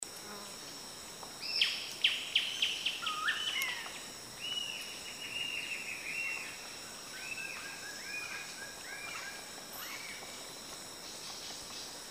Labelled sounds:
Waved Woodpecker (Celeus undatus)
- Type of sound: song
- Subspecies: undatus
- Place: Almeirim/Pará, Brazil
- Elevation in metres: 80
- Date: 2011-07-27 18:00